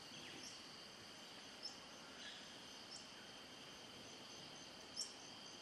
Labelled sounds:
Long-tailed Hermit (Phaethornis superciliosus)
- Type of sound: call, flight call
- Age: adult
- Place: FLONA de Carajás, Brazil
- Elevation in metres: 700
- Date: 2023-09-09 10:13
- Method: in the hand